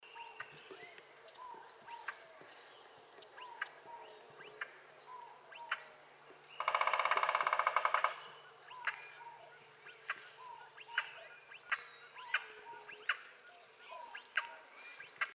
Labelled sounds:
Rufous-bellied Chachalaca (Ortalis wagleri)
- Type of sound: call
- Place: Cañón Cieneguilla, Alamos, Sonora, MX, Mexico
- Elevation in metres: 400
- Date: 2018-05-14 06:42